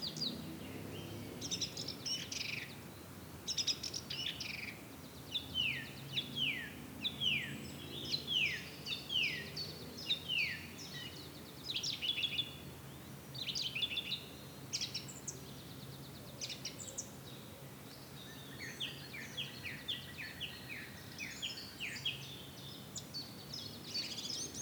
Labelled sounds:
Song Thrush (Turdus philomelos)
- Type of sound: song